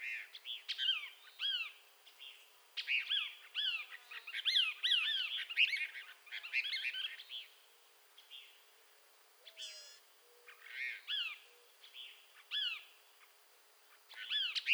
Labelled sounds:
Cassin's Kingbird (Tyrannus vociferans)